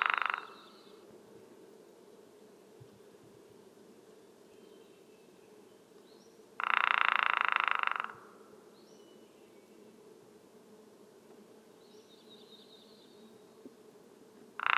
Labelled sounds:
Hairy Woodpecker (Leuconotopicus villosus)
- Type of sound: drumming